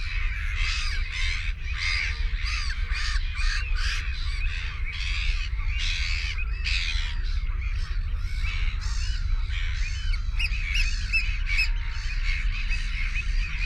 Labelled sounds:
Black-headed Gull (Chroicocephalus ridibundus)
- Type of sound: call